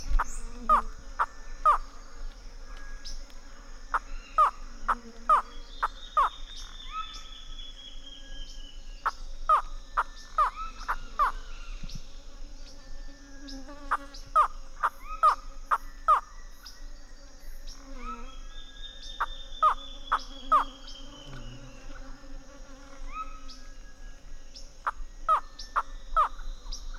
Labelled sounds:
Manu Antbird (Cercomacra manu)
- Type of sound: call, song
- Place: Nueva Esperanza, Federico Roman, Pando Department, Bolivia
- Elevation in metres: 150
- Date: 2021-08-29 06:42
- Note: Natural song in the morning in bamboo field, two pairs